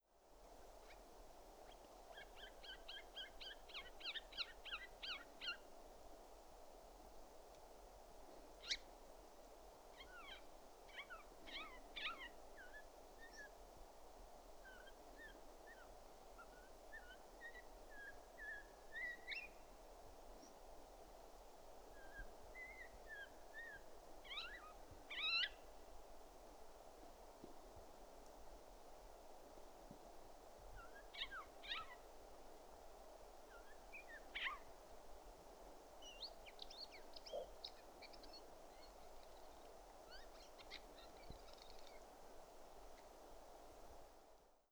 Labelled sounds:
Siberian Jay (Perisoreus infaustus)
- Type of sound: song
- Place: Krokträsket, Juktådalen, Sorsele, Sweden
- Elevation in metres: 500
- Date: 2019-04-11 07:00